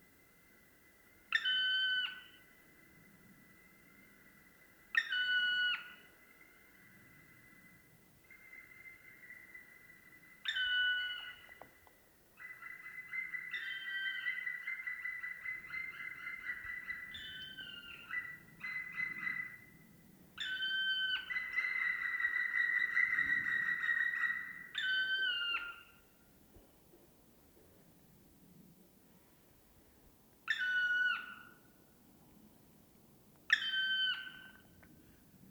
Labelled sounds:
Black Woodpecker (Dryocopus martius)
- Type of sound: call